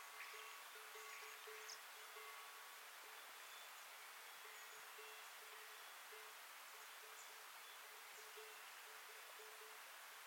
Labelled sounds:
Spotless Starling (Sturnus unicolor)